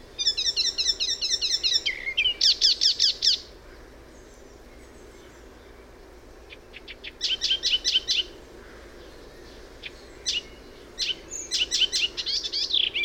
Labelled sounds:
Icterine Warbler (Hippolais icterina)
- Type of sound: song